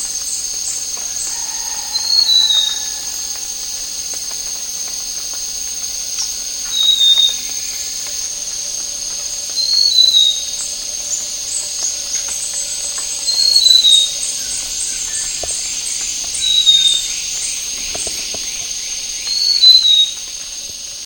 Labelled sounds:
Little Slaty Flycatcher (Ficedula basilanica)